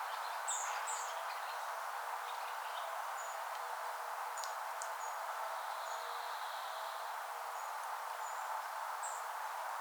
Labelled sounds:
Olive-backed Pipit (Anthus hodgsoni)
- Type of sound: call
- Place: Rechka Mishiha village at Baikal Ringing Station, Tankhoy, Irkutsk, Russian Federation
- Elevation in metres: 461
- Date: 2018-05-27 16:12